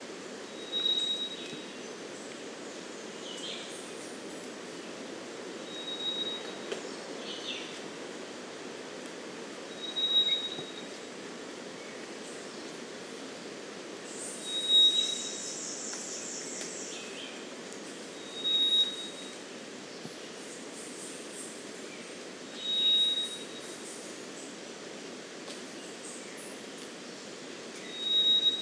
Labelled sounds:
Rufous-throated Solitaire (Myadestes genibarbis)
- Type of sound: call
- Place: Edmond Forest Reserve, St Lucia
- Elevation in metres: 420
- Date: 2005-07-09 12:00
- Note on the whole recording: tropical rainstorm at end!